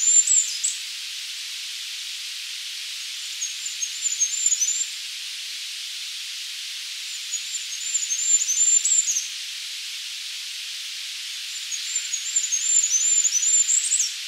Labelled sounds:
Goldcrest (Regulus regulus)
- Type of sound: song